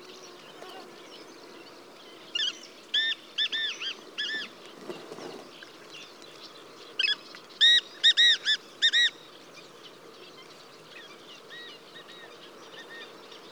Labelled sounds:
Black Francolin (Francolinus francolinus)
- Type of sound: song